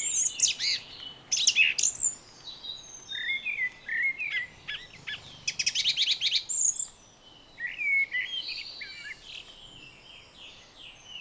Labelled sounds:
Song Thrush (Turdus philomelos)
- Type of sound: song